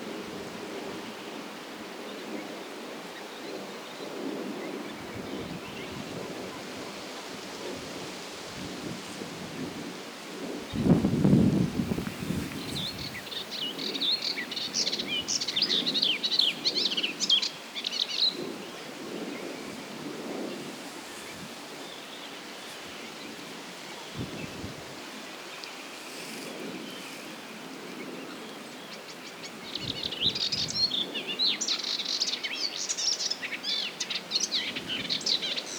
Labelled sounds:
Melodious Warbler (Hippolais polyglotta)
- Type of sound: song